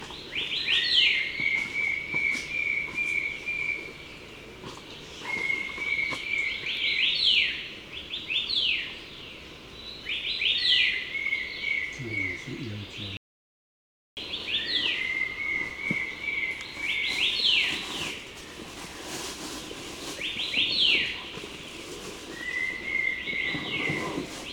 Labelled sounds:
Large Hawk-Cuckoo (Hierococcyx sparverioides)
- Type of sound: song
- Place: Lalashan, Taiwan
- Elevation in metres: 1400
- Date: 2021-04-07 05:30